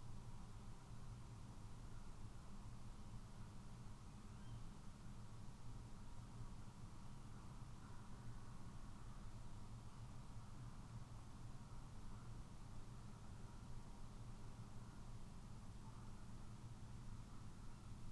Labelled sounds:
Tawny Owl (Strix aluco)
- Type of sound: call